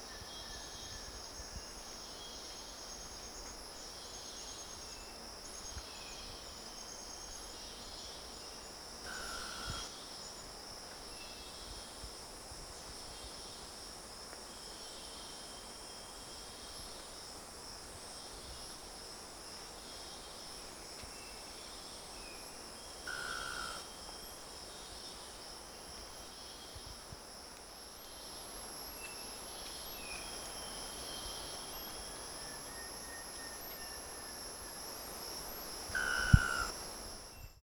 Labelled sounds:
Northern Bentbill (Oncostoma cinereigulare)